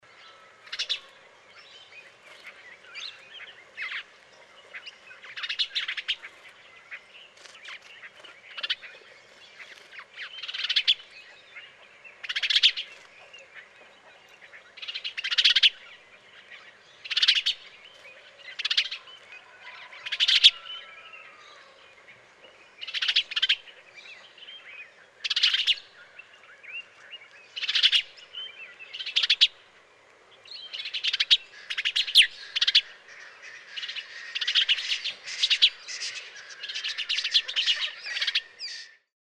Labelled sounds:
Southern Grey-headed Sparrow (Passer diffusus)
- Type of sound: call
- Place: Roy's Rest Camp, Namibia
- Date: 2016-11-22 6:00